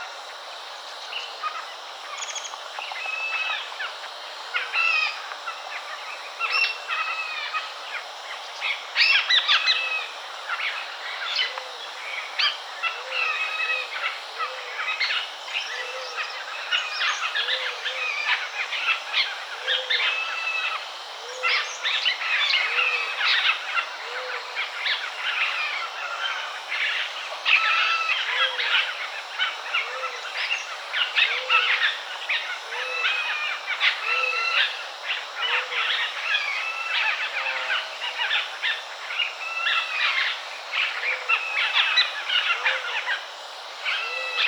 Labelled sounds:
Black Bulbul (Hypsipetes leucocephalus)
- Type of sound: call